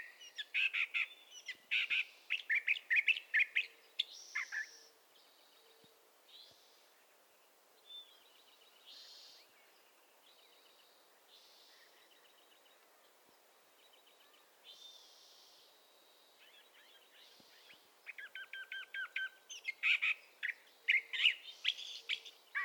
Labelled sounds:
California Thrasher (Toxostoma redivivum)
- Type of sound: song